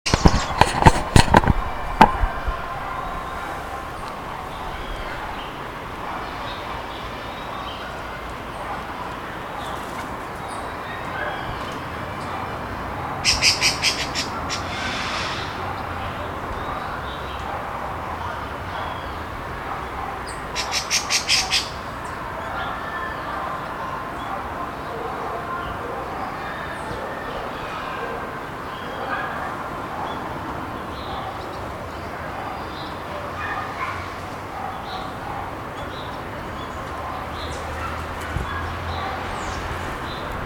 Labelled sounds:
Pale-breasted Thrush (Turdus leucomelas)
- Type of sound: alarm call
- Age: adult
- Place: Foz do Iguaçu, Foz do Iguaçu, Paraná, Brazil
- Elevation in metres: 200
- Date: 2021-05-31 12:37